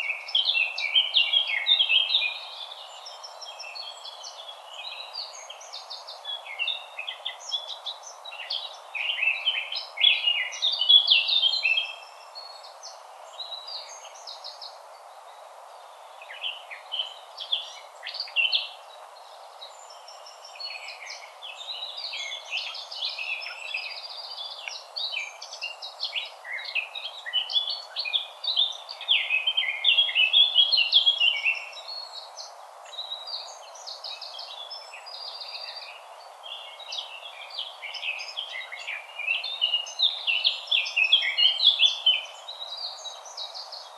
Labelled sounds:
Eurasian Blackcap (Sylvia atricapilla)
- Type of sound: song